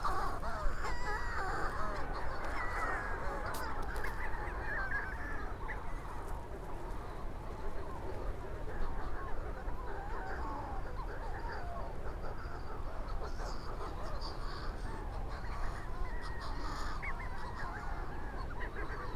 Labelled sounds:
Manx Shearwater (Puffinus puffinus)